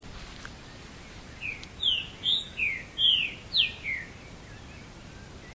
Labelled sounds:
Green-winged Saltator (Saltator similis)
- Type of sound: song
- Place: Trilha da Figueira, Tavares, Rio Grande do Sul, Brazil
- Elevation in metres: 10
- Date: 2011-11-11 10:30
- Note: In forest near the Lagoa do Peixe